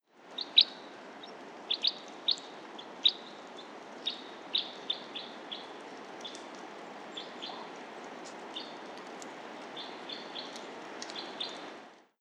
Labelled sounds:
Red Crossbill (Loxia curvirostra)
- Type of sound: flight call
- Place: Tavasten, Umeå Municipality, Västerbottens län, Sweden
- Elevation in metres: 10
- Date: 2021-10-28 11:00